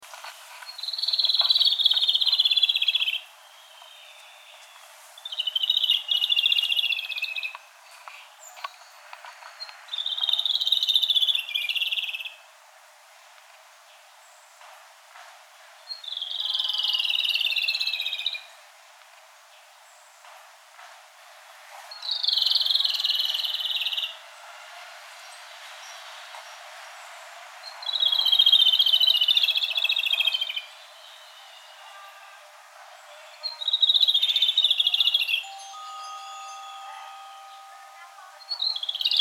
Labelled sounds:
Rufous-tailed Robin (Larvivora sibilans)
- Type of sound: song
- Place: Baileqiao, Hangzhou Shi, Zhejiang Sheng, China
- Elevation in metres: 40
- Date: 2013-04-02 08:30